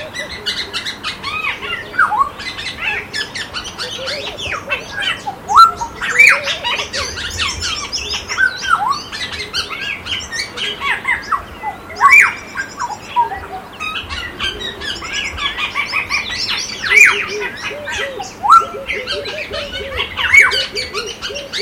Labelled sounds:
Black-headed Oriole (Oriolus larvatus)
- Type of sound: call